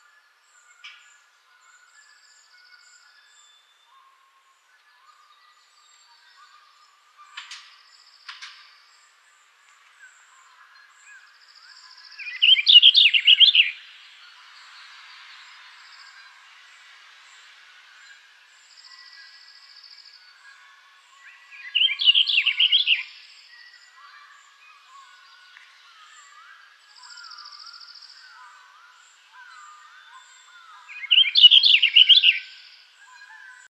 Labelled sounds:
Purple Finch (Haemorhous purpureus)
- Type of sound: song